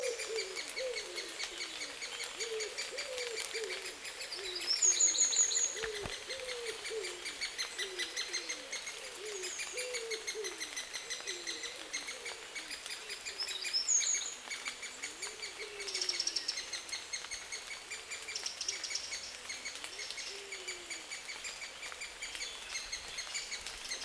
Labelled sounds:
Great Spotted Woodpecker (Dendrocopos major)
- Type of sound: begging call, call, hatchling or nestling
- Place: Great Britain (near Great Massingham), Norfolk, England, United Kingdom
- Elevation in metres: 80
- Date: 2020-06-05 10:00